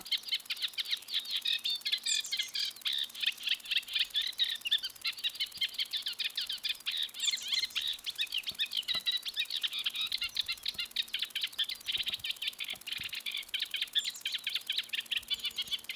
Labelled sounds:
Eurasian Reed Warbler (Acrocephalus scirpaceus)
- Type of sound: song
- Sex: male
- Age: adult
- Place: Great Britain, Oxfordshire, England, United Kingdom
- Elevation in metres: 60
- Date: 2020-05-20 09:30